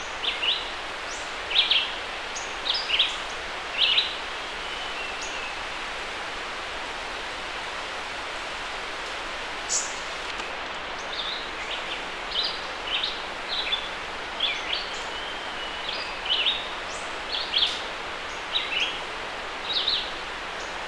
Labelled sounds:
Red-eyed Vireo (Vireo olivaceus)
- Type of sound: song
- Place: Lacanja, Chiapas, Mexico
- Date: 2003-04-09 17:00
- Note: ID certainty 70%. (Archiv. tape 163 side A track 45 seq. A)